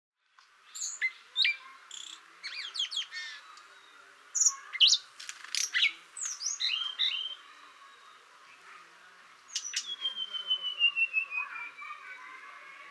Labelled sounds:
Blue-throated Blue Flycatcher (Cyornis rubeculoides)
- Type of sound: song
- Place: Baijnath, Uttarakhand, India
- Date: 2019-04-15 18:00